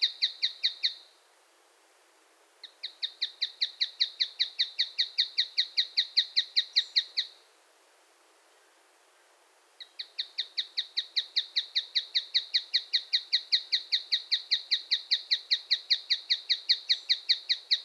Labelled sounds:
Mouse-colored Tapaculo (Scytalopus speluncae)
- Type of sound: song